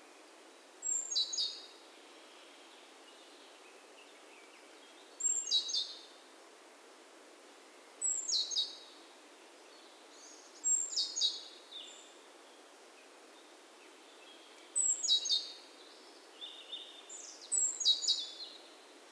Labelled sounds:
Great Tit (Parus major)